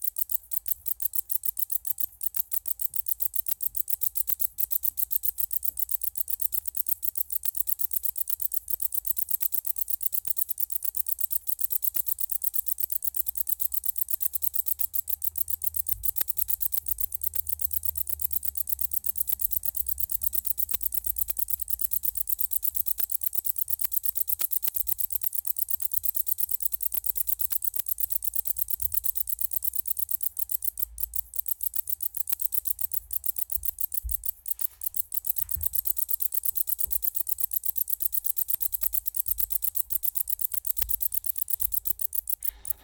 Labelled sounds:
Wartbiter (Decticus verrucivorus)
- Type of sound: calling song